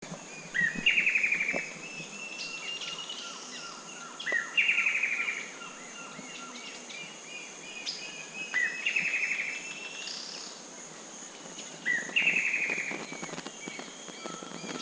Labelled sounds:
Blue-necked Jacamar (Galbula cyanicollis)
- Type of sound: song
- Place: Cujubim, Rondônia, Brazil
- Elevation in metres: 110
- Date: 2014-11-08 06:30
- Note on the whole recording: FCF1156 - Fonoteca Casa da Floresta